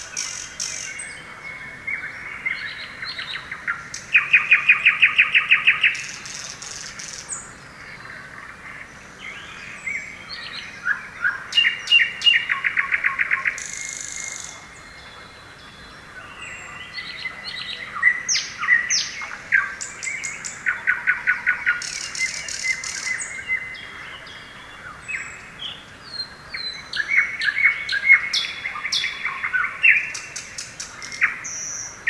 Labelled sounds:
Thrush Nightingale (Luscinia luscinia)
- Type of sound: song